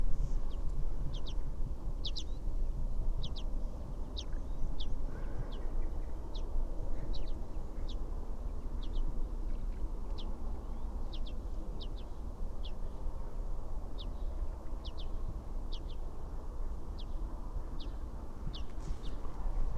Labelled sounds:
Lesser Redpoll (Acanthis cabaret)
- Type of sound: flight call
- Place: Longford, Longford, County Longford, Ireland
- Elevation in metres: 50
- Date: 2021-11-23 11:00